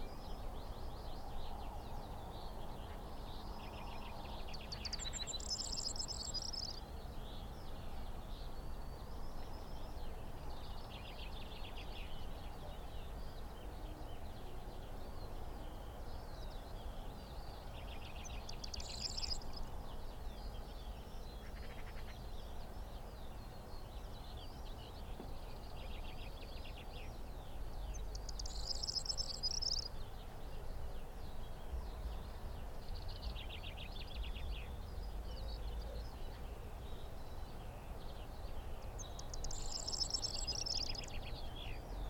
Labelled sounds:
Corn Bunting (Emberiza calandra)
- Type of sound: song